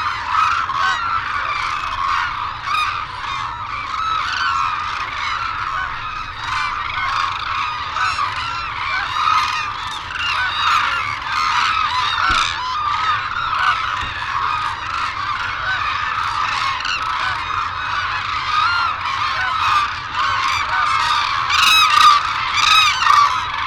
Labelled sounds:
Hooded Crane (Grus monacha)